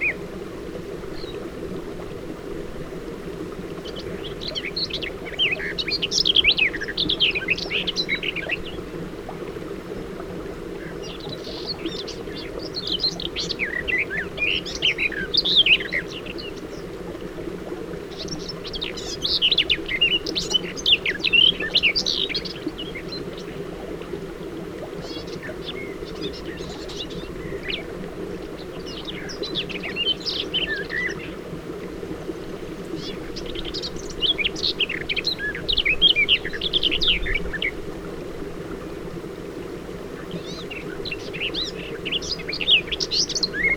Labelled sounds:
Garden Warbler (Sylvia borin)
- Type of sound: song